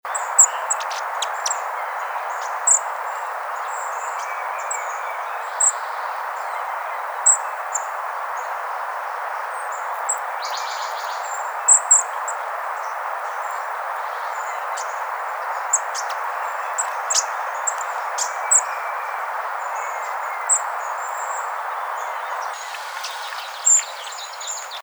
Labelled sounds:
Yellow-browed Tit (Sylviparus modestus)
- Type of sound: song
- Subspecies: modestus
- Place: Mishmi Hills nr Muyudia Pass, Arunachal Pradesh, India
- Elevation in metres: 2600
- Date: 2013-04-08 16:29
- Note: The high-pitched, goldcrest-like notes are made by the tit. Same bird(s) as on XC158065, XC158066